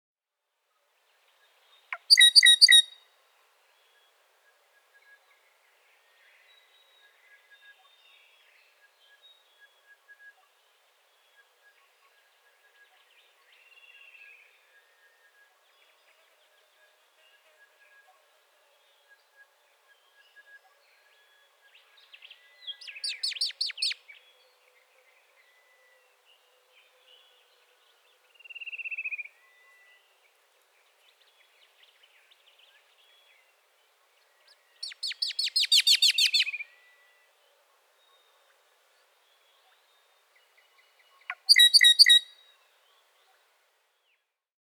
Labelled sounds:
White-fronted Honeyeater (Purnella albifrons)
- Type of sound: song
- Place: Nombinnie Nature Reserve, New South Wales, Australia
- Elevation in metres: 160
- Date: 2021-10-07 07:30